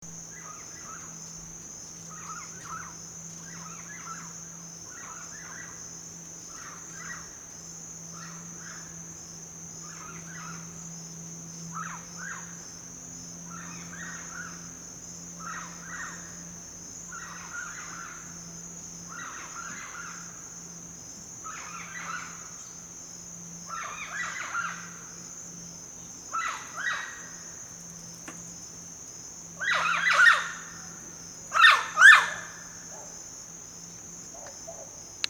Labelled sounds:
Yellow-naped Amazon (Amazona auropalliata)
- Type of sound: song
- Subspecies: caribaea
- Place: Guanaja, Roland´s Garden Guesthouse, Honduras
- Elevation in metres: 70
- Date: 2016-11-21 13:00